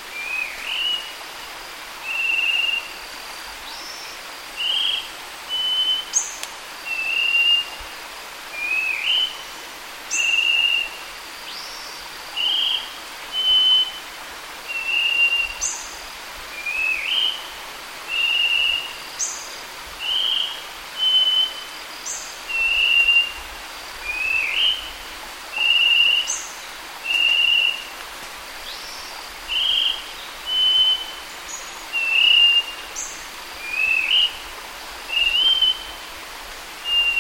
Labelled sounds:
Great Shortwing (Heinrichia calligyna)
- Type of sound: song